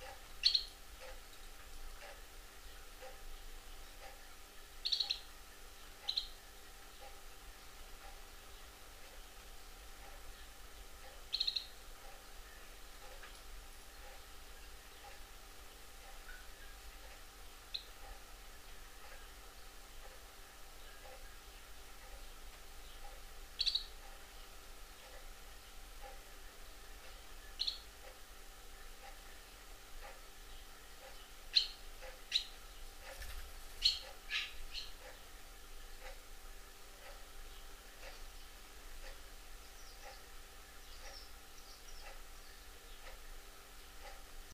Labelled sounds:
Barn Swallow (Hirundo rustica)